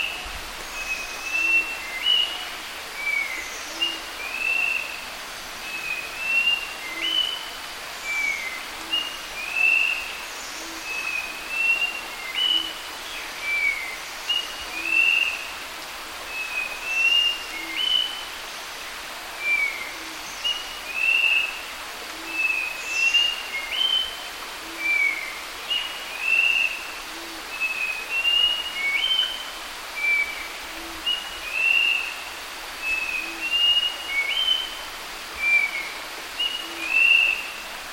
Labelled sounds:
Great Shortwing (Heinrichia calligyna)
- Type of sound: song
- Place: Lore Lindu National Park, Sulawesi, Indonesia
- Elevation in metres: 1900
- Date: 2014-09-09 08:30